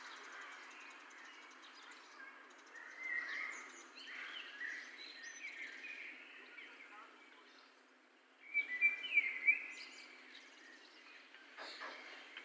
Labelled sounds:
Common Blackbird (Turdus merula)